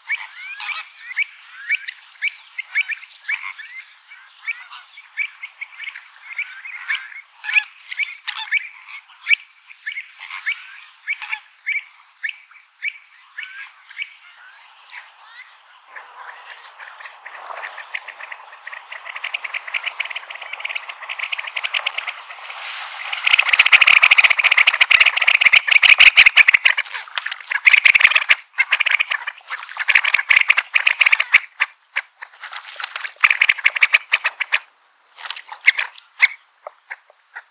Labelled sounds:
Pied Avocet (Recurvirostra avosetta)